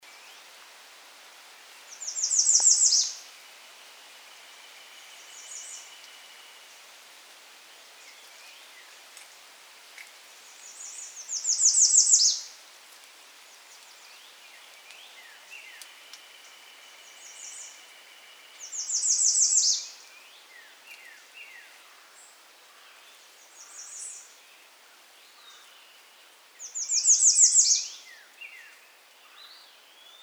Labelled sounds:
American Redstart (Setophaga ruticilla)
- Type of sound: song
- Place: Wildcat Mountain WMA, Morris Co, NJ, United States
- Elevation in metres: 280
- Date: 2012-05-12 9:30
- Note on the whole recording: Natural song from adult male about 5m up in midstory of oak-maple forest. Performed foraging maneuvers as it sang